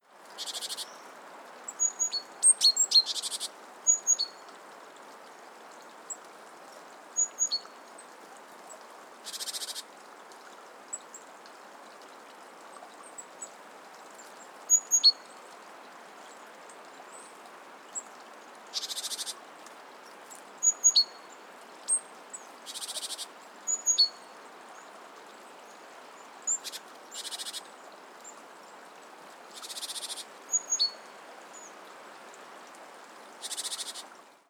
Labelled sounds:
Great Tit (Parus major)
- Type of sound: alarm call, call
- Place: Sainte-Colombe-sur-Guette, Aude, Occitanie, France
- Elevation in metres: 1200
- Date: 2021-02-27 17:05